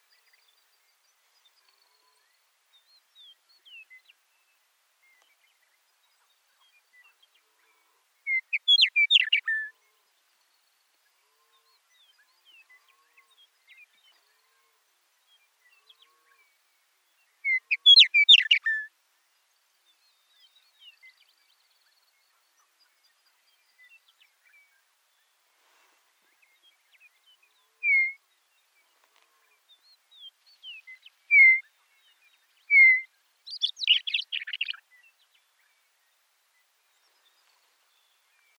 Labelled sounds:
Western Meadowlark (Sturnella neglecta)